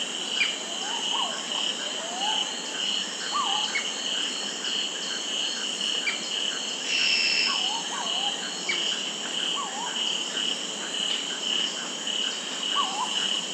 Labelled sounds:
Yellow-billed Jacamar (Galbula albirostris)
- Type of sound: call